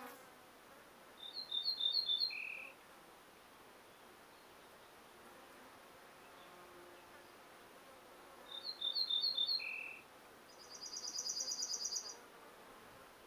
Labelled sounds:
Ortolan Bunting (Emberiza hortulana)
- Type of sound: song